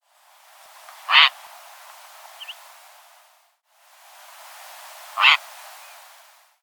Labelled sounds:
Grey Heron (Ardea cinerea)
- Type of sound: flight call
- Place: Helmsand, Elpersbüttel, Dithmarschen, Germany
- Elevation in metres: 0
- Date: 2011-09-27